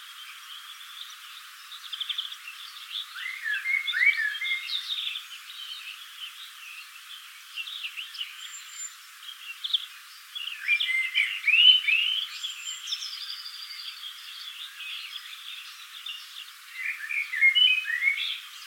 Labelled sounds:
Common Blackbird (Turdus merula)
- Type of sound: song